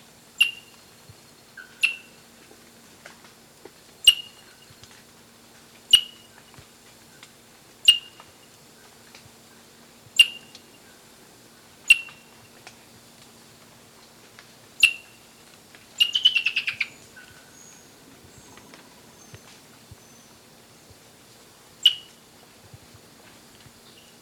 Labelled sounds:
Slaty Bristlefront (Merulaxis ater)
- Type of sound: call